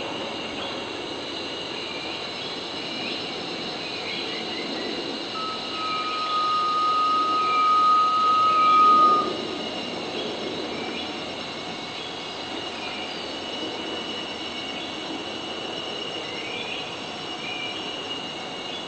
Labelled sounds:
Black-crowned Pitta (Erythropitta ussheri)
- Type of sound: song